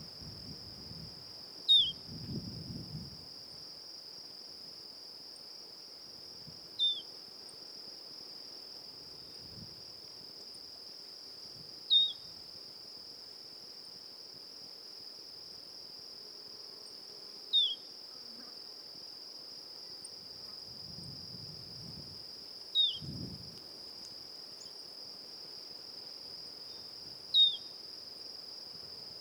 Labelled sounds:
Tropeiro Seedeater (Sporophila beltoni)
- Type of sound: call